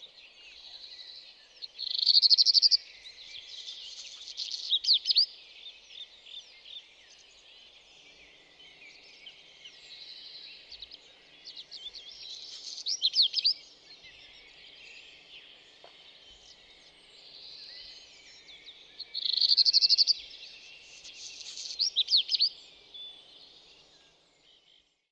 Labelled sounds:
Black Redstart (Phoenicurus ochruros)
- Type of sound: song